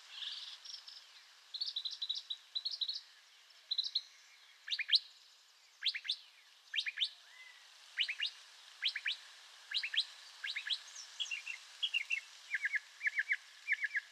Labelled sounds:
Curve-billed Thrasher (Toxostoma curvirostre)